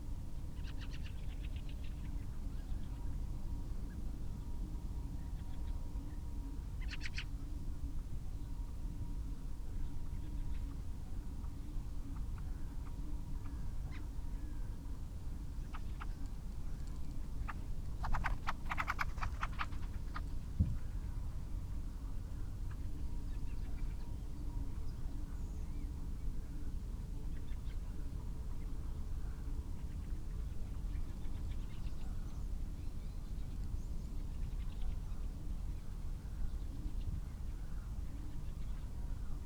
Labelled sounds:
Fieldfare (Turdus pilaris)